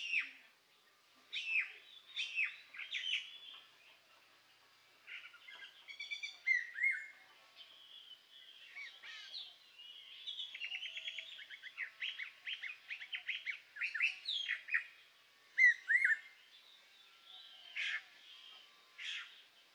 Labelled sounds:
Chinese Blackbird (Turdus mandarinus)
- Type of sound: song